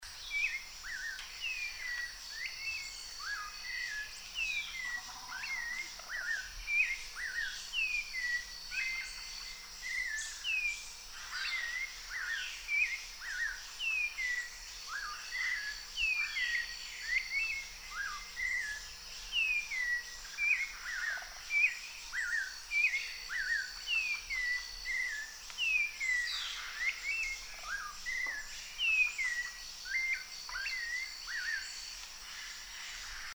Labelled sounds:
Clay-colored Thrush (Turdus grayi)
- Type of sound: song
- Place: Chan Chich lodge, Belize
- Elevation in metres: 140
- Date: 2019-03-05 06:08